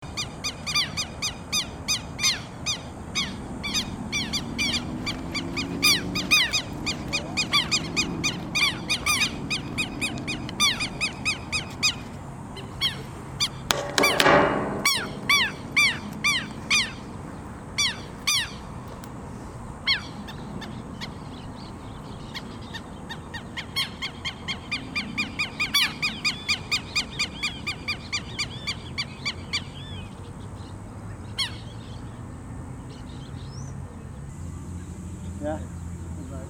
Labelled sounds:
Southern Lapwing (Vanellus chilensis)
- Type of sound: alarm call
- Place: Parque das Nacoes Indigenas, Campo Grande, Mato Grosso do Sul, Brazil
- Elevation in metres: 550
- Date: 2016-11-06 14:00
- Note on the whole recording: Adults defending chicks and eggs in urban park (grassy lawn). Interfering noise spliced out